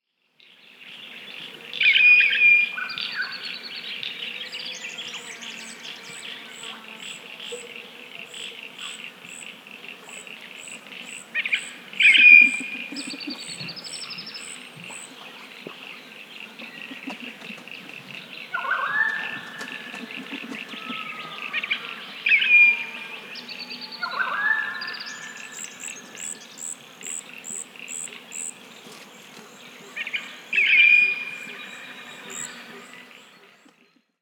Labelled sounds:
Grey Currawong (Strepera versicolor)
- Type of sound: song
- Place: Dunn's Swamp, Wollemi National Park, New South Wales, Australia
- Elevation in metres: 650
- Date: 2016-10-24 10:00